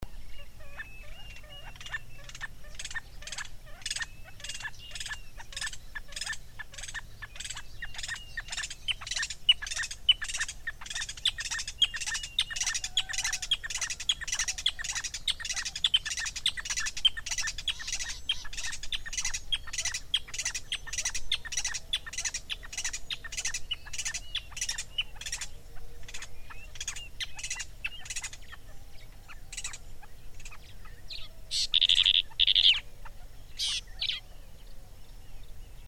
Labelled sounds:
Usambiro Barbet (Trachyphonus usambiro)
- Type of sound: duet, song
- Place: Bugisi, Shinyanga region, Tanzania
- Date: 2008-02-17